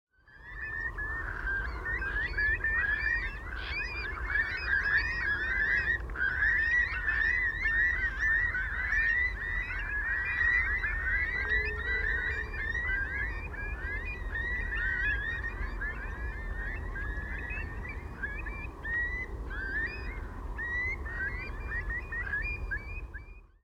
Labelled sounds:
Eurasian Curlew (Numenius arquata)
- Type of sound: call, flight call
- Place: Lurgangreen, Louth, County Louth, Ireland
- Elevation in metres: 0
- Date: 2022-06-22 19:30
- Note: Flock of Curlew Lurgangreen